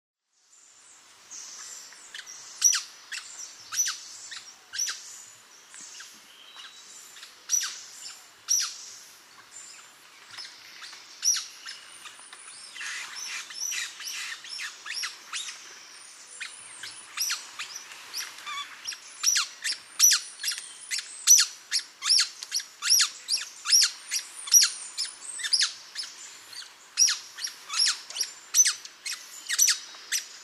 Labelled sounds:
Golden-crowned Flycatcher (Myiodynastes chrysocephalus)
- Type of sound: call
- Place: Piedra del Amor, Huila, Colombia
- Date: 2021-11-15 06:00
- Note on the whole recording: Interaction calls